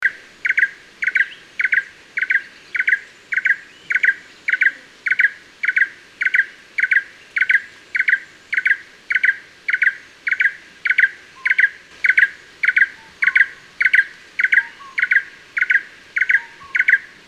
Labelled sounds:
Blue-eared Barbet (Psilopogon duvaucelii)
- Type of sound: song
- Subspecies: orientalis
- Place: Yok Don National Park, Đắk Lắk, Vietnam
- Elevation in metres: 190
- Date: 2017-02-10 09:13
- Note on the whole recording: The usual routine with barbets ... not seen